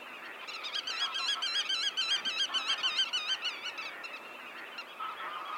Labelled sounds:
Black-tailed Godwit (Limosa limosa)
- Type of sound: call
- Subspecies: limosa
- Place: Natuurgebied Willeskop. (near Oudewater), Oudewater, Utrecht, Netherlands
- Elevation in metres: 0
- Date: 2020-03-07 07:35